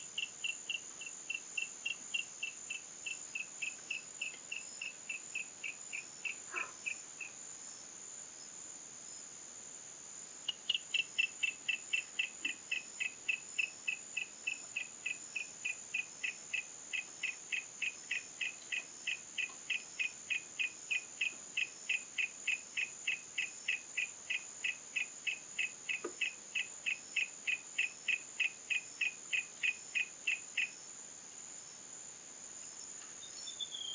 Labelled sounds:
Russet-crowned Crake (Rufirallus viridis)
- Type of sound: song